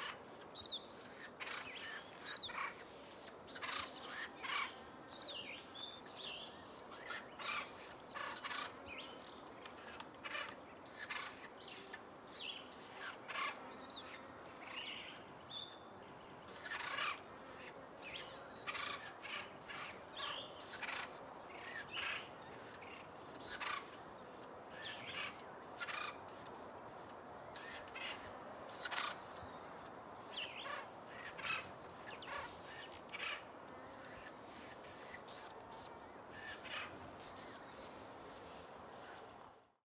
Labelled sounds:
Acorn Woodpecker (Melanerpes formicivorus)